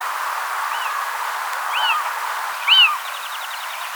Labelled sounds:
Little Owl (Athene noctua)
- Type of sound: call
- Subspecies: vidalii
- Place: Mexilhoeira Grande, Portimão, Faro, Portugal
- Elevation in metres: 0
- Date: 2019-07-02 08:00